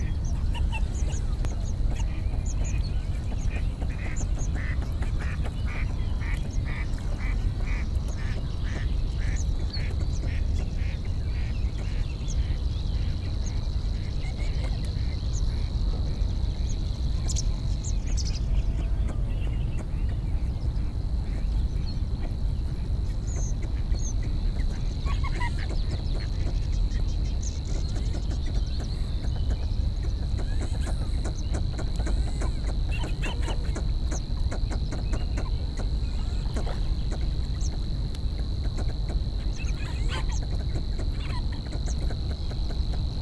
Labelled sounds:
Common Pochard (Aythya ferina)
- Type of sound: call
- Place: Jakubovské rybníky, Slovakia
- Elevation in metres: 146
- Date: 2012-05-02 7:21
- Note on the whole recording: Courtship calls by 8 males and 3 females